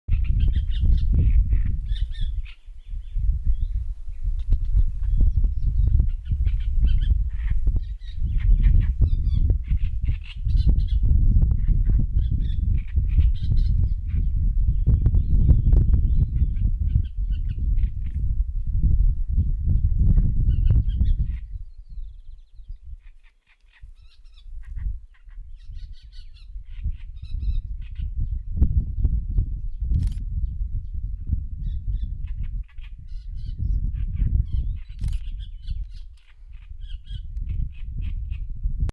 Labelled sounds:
Great Reed Warbler (Acrocephalus arundinaceus)
- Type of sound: song
- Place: Pico Biao, Equatorial Guinea
- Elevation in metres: 1900
- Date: 2016-01-30 09:30